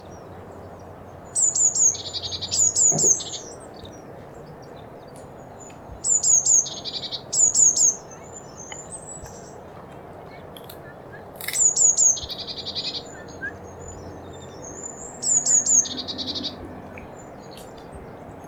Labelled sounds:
Eurasian Blue Tit (Cyanistes caeruleus)
- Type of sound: call
- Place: Great Britain (near Saint Mellons), Cardiff, Wales, United Kingdom
- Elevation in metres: 10
- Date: 2021-02-25 13:20
- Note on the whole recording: A bird singing from mature trees in urban Parkland surrounded by thick vegetation including bramble and reeds. The trees were about 15 m from a lake. The recording has been filtered to remove background noise